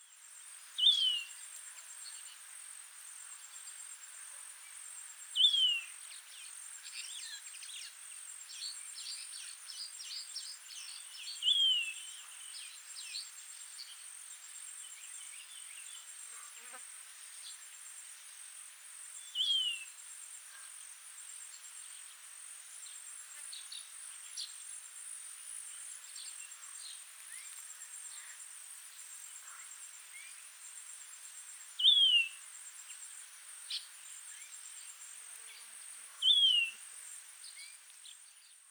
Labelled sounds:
Yellow-throated Longclaw (Macronyx croceus)
- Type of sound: song
- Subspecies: croceus
- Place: Wulki Farm, Careysburg, Montserrado, Liberia
- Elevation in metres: 30
- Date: 2018-05-06 11:00